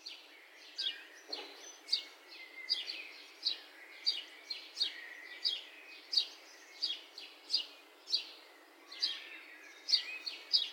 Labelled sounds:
House Sparrow (Passer domesticus)